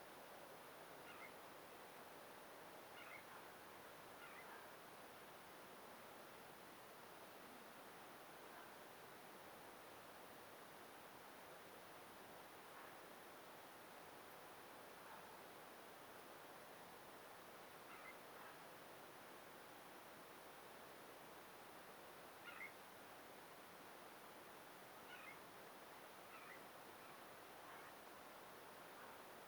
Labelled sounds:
Sandwich Tern (Thalasseus sandvicensis)
- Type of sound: nocturnal flight call
- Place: Merville-Franceville-Plage, Calvados, Normandie, France
- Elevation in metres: 10
- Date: 2020-05-02 22:42